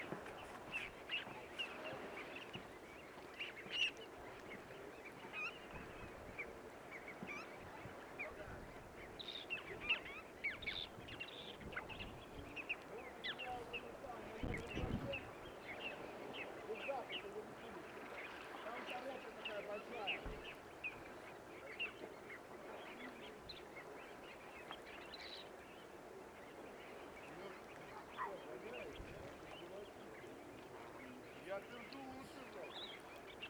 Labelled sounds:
Dunlin (Calidris alpina)
- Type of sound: alarm call, call, feeding calls, flight call
- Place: Garður, Southern Peninsula Region, Iceland
- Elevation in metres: 0
- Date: 2018-08-18 10:30